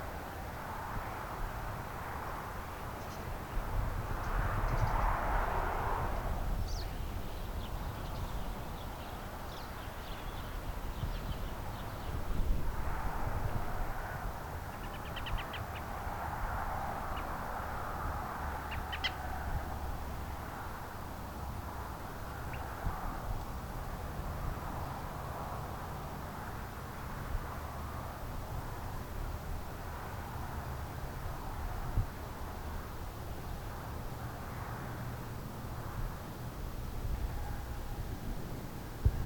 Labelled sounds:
Swainson's Thrush (Catharus ustulatus)